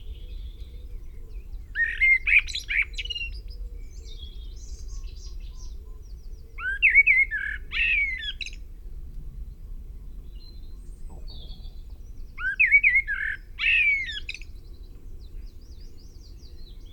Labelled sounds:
Common Blackbird (Turdus merula)
- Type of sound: song